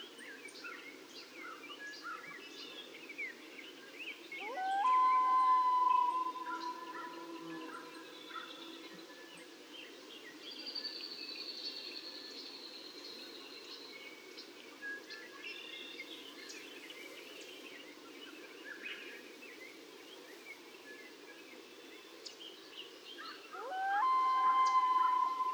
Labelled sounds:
Common Loon (Gavia immer)
- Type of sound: call